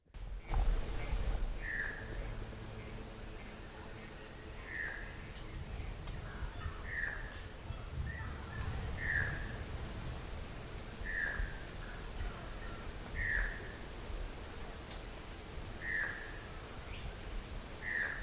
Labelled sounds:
Channel-billed Toucan (Ramphastos vitellinus)
- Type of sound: song
- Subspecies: culminatus
- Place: PNN Chiribiquete, Solano, Caquetá, Colombia
- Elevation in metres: 350
- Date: 2000-11-01